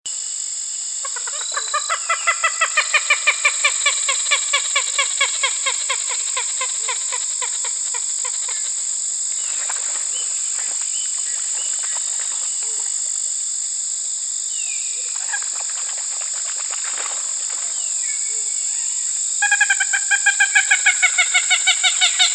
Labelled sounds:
Common Gallinule (Gallinula galeata)
- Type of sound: call
- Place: Laguna Volcanes, Santa Cruz, Bolivia
- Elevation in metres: 1100
- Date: 2012-09-11 06:00